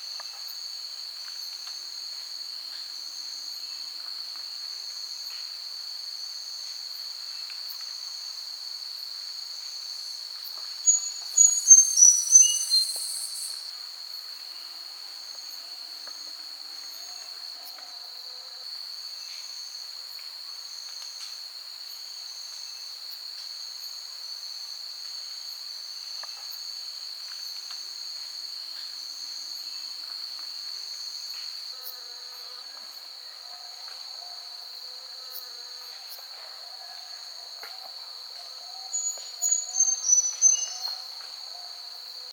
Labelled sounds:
Rufous Fantail (Rhipidura rufifrons)
- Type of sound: song